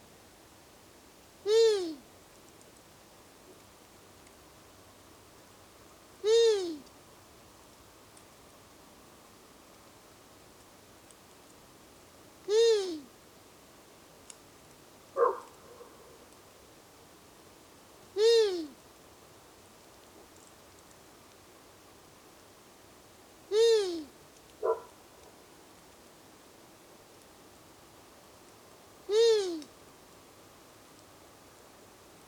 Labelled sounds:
Long-eared Owl (Asio otus)
- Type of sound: call
- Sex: female
- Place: Chassey, Côte-d'Or, Bourgogne-Franche-Comté, France
- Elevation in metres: 340
- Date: 2023-04-09 22:55